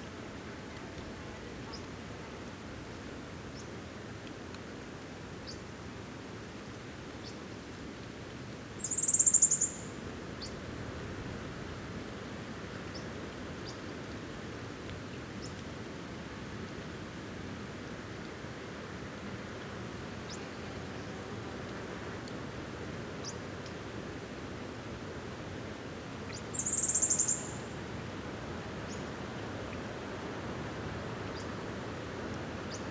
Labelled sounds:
Rusty-flanked Treecreeper (Certhia nipalensis)
- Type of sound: song